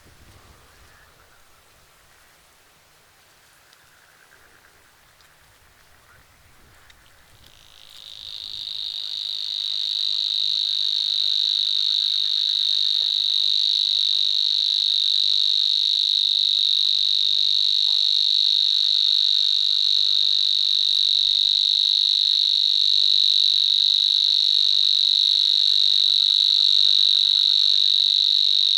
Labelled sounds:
Savi's Warbler (Locustella luscinioides)
- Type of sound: song